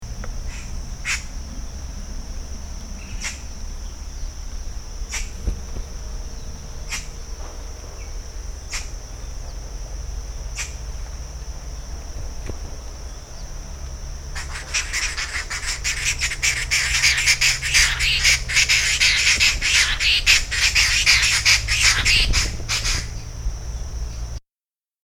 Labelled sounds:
Band-backed Wren (Campylorhynchus zonatus)
- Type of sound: call
- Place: Minatitlan, refineria de SAnta Alejandrina, Veracruz, Mexico
- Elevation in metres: 10
- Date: 2011-06-30